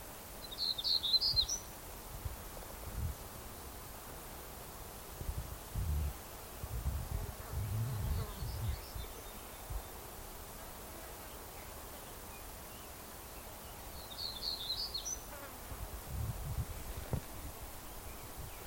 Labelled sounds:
Black-throated Grey Warbler (Setophaga nigrescens)
- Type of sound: song